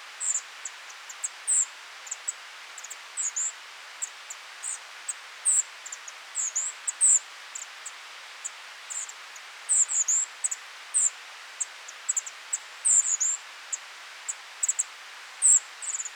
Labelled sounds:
Madeira Firecrest (Regulus madeirensis)
- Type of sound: call